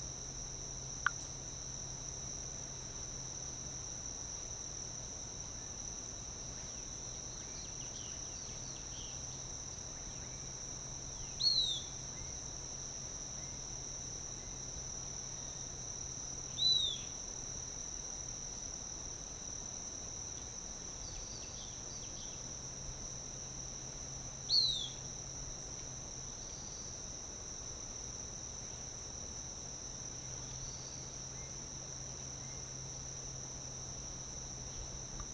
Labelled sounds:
Yellow-bellied Tyrannulet (Ornithion semiflavum)
- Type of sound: song
- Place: Entrada a Sitio Arqueológico El Rastrojón, Copán Ruinas, Copán, Honduras
- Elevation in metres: 700
- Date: 2014-10-13 08:00
- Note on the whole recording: This bird was singing from the same location where an apparent Ornithion semiflavum was seen and photographed (see eBird report) a few minutes earlier. Song matches other recordings published on XC